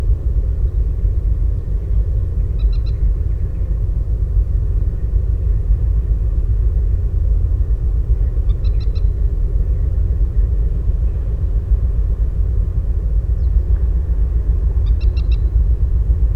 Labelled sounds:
Common Moorhen (Gallinula chloropus)
- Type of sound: nocturnal flight call
- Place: Devesa de L'Albufera, Valencia, Spain
- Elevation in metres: 0
- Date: 2022-03-29 04:30